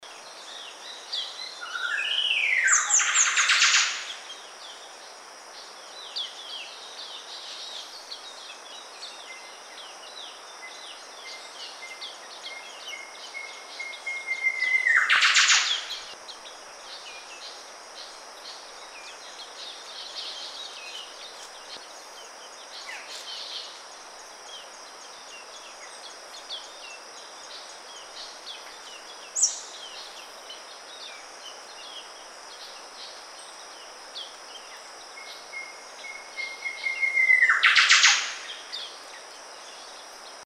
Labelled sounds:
Oriole Whistler (Pachycephala orioloides)
- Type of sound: song
- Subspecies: centralis
- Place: Kolombangara, Hambere-Camp Prof route 450-600m, New Georgia Group, Western Province, Solomon Islands
- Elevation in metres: 500
- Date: 2015-09-05 12:21